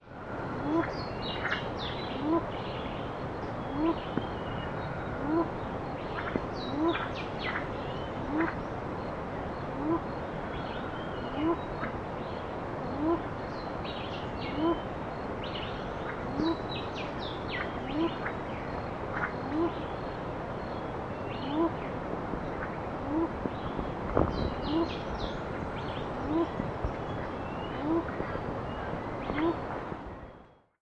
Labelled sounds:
Lemon Dove (Columba larvata)
- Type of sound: call
- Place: Kowie River valley, Bathurst District, Eastern Cape, South Africa
- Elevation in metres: 110
- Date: 2018-10-06 08:21
- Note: Low hoot uttered from riverine forest